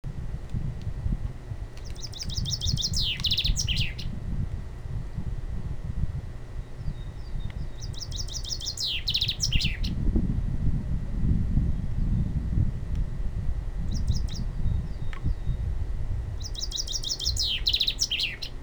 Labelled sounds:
Common Chaffinch (Fringilla coelebs)
- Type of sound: song
- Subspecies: solomkoi
- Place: Donske, Ukraine
- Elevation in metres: 280
- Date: 2018-06-02 19:00
- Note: Austrian-Pine forest-belts